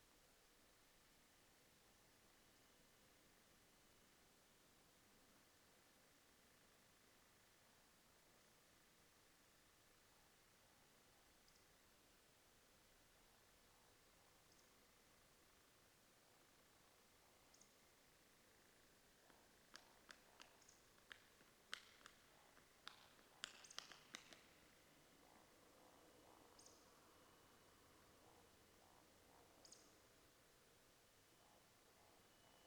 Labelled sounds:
European Nightjar (Caprimulgus europaeus)